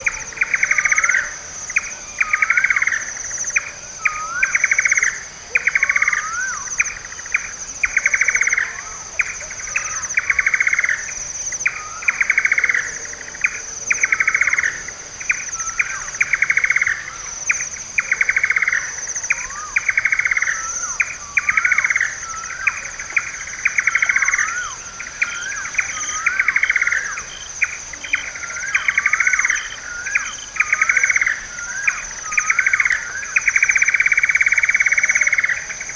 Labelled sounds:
Indian Nightjar (Caprimulgus asiaticus)
- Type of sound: song
- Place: Muang Pattaya, Amphoe Bang Lamung, Chang Wat Chon Buri, Thailand
- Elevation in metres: 50
- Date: 2020-12-29 19:30